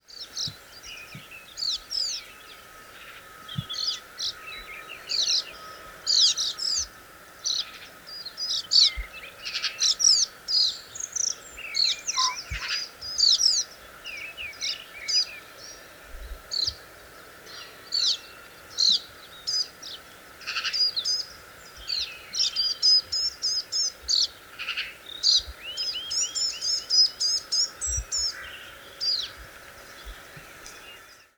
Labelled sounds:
Sand Martin (Riparia riparia)
- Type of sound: alarm call, flight call
- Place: King's Lynn and West Norfolk District (near Leziate), Norfolk, England, United Kingdom
- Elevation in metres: 20
- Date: 2023-04-04 09:00
- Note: Alarm calls at a passing raptor (unseen) but probably Sparrowhawk